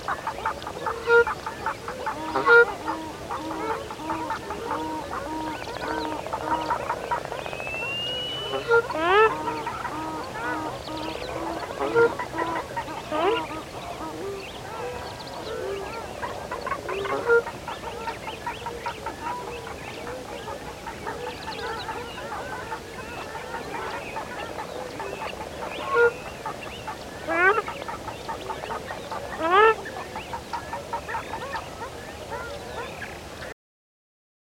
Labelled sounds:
Northern Black Korhaan (Afrotis afraoides)
- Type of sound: call